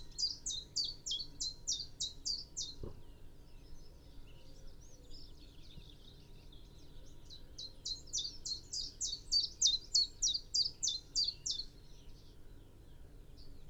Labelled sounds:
Common Chiffchaff (Phylloscopus collybita)
- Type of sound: song